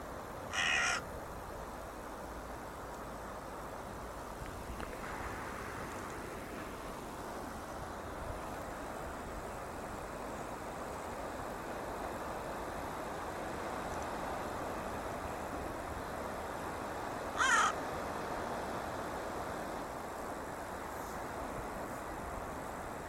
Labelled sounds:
Carrion Crow (Corvus corone)
- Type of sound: call
- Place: Litoral de Moledo, Caminha, Viana do Castelo, Portugal
- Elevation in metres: 10
- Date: 2021-08-30 19:39